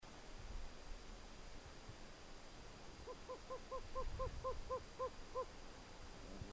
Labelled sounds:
Greater Roadrunner (Geococcyx californianus)
- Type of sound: call
- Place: Paradise Cemetery, Chiricahua Mountains, Cochise County, Arizona, United States
- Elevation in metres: 1600
- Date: 2012-04-01 07:43
- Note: first recording of this individual